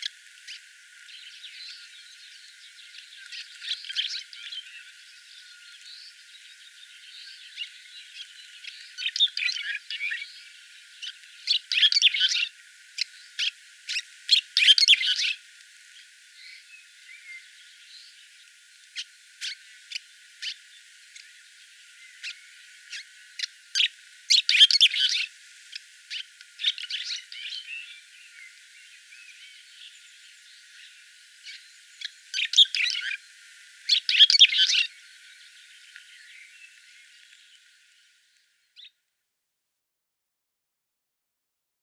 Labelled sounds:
Red-rumped Swallow (Cecropis daurica)
- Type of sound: song